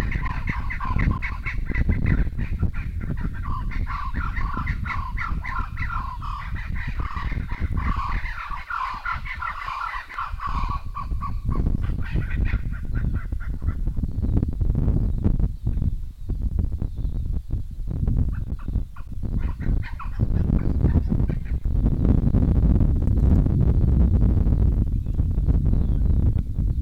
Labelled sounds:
Blue-winged Kookaburra (Dacelo leachii)